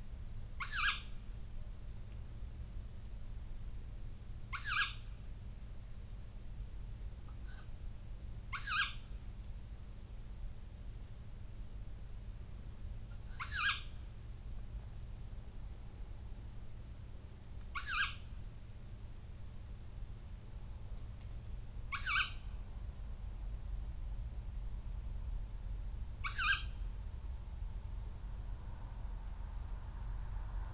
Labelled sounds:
Tawny Owl (Strix aluco)
- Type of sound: call